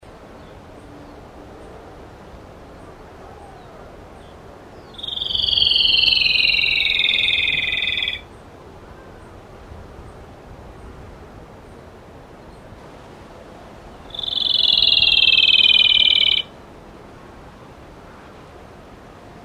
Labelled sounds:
Rufous-tailed Robin (Larvivora sibilans)
- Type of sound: song
- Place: Aniva, Anivskii, Sakhalin Oblast, Russian Federation
- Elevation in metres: 0
- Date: 2013-07-14 13:00